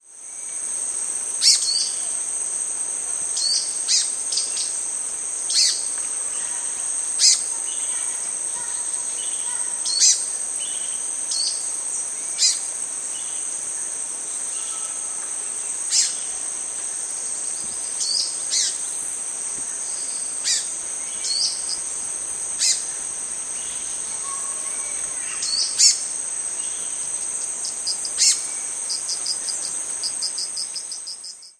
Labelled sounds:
Red-legged Honeycreeper (Cyanerpes cyaneus)
- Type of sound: call
- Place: Roura, Montagne des Chevaux, French Guiana
- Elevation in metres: 110
- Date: 2019-09-29 17:00